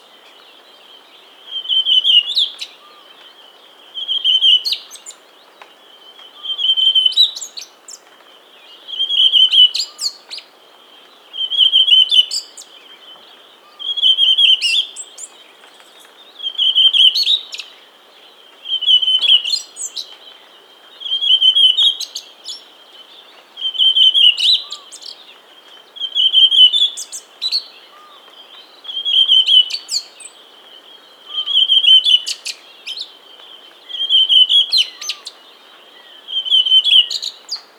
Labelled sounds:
Glossy-black Thrush (Turdus serranus)
- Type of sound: song